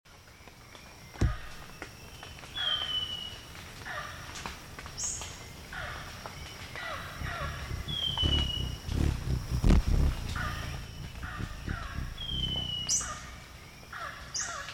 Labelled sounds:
Collared Gnatwren (Microbates collaris)
- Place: PNN Chiribiquete, cuñaré, Colombia
- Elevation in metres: 350
- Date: 2000-01-11